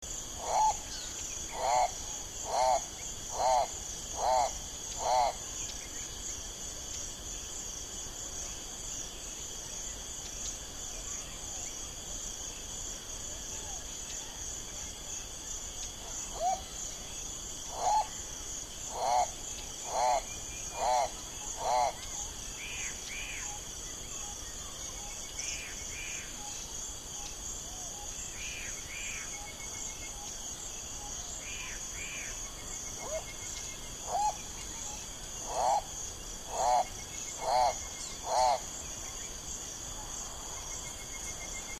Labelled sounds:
Schalow's Turaco (Tauraco schalowi)
- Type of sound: song
- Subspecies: schalowi
- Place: Xanadu Farm, Lusaka, Zambia
- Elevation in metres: 1400
- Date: 2009-11-25 16:35